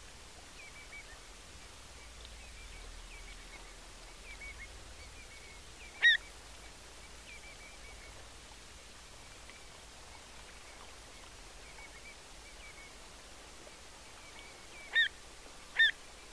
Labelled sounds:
Pied Avocet (Recurvirostra avosetta)
- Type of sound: call